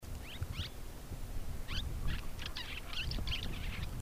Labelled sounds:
Red-rumped Swallow (Cecropis daurica)
- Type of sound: song
- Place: Bellaguarda, Spain
- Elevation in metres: 650
- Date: 2009-08-29 19:47